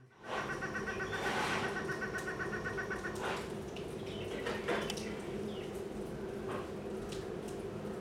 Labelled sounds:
Sri Lanka Grey Hornbill (Ocyceros gingalensis)
- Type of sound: call
- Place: Kegalle, Kegalle, Sabaragamuwa Province, Sri Lanka
- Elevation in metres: 180
- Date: 2016-02-02 16:00
- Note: Record wasn't modified or filtered. I couldn't see the bird because thick vegetation